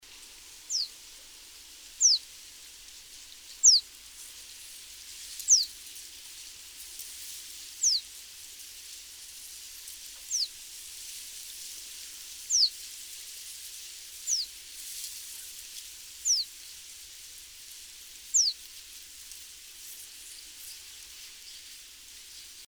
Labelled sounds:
Common Reed Bunting (Emberiza schoeniclus)
- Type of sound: alarm call
- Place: Stawy w miejscowości Wilga, Ponds in Golden Oriole village, Poland
- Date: 2012-10-28 17:00